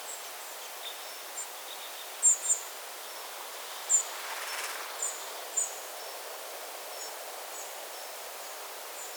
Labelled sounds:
Hawfinch (Coccothraustes coccothraustes)
- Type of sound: call
- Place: Baikal Ringing Station, Tankhoy, Irkutsk, Russian Federation
- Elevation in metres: 440
- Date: 2018-05-15 00:00
- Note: Volume increase and high pass filter used. Bird flock on migration - half way a 'flutter' is heard from wing beat as the flock passes over